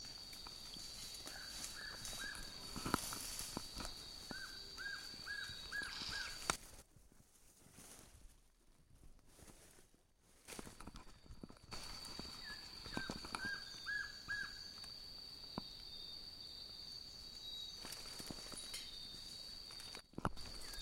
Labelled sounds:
Masked Trogon (Trogon personatus)
- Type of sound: song
- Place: Santa Cecilia, Serrania de San Lucas, Colombia
- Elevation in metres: 1550
- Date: 2010-01-10 06:00